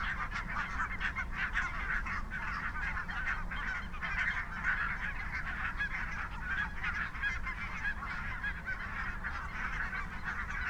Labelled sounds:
Barnacle Goose (Branta leucopsis)